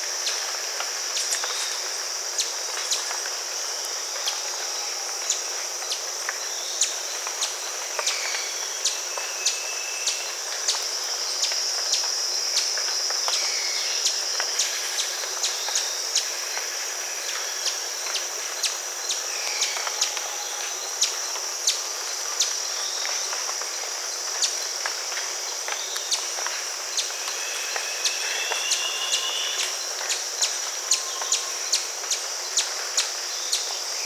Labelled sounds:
Fiery Topaz (Topaza pyra)
- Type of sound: call